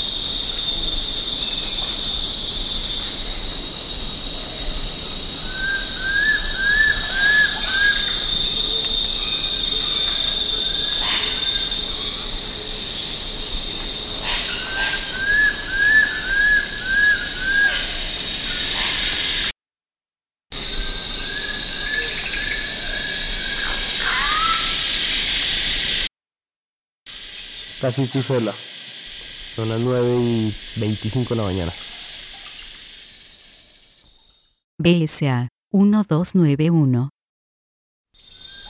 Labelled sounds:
Yellow-rumped Cacique (Cacicus cela)
- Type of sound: song
- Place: Sin descripcion del lugar de colecta-Mocoa, Colombia
- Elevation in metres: 700
- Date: 1998-08-15